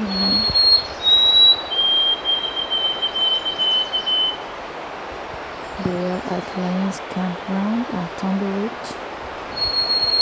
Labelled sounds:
White-throated Sparrow (Zonotrichia albicollis)